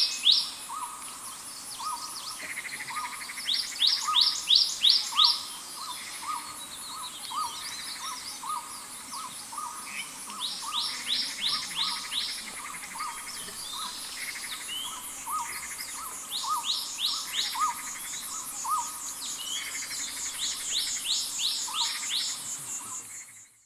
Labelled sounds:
Scarlet Minivet (Pericrocotus speciosus)
- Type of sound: song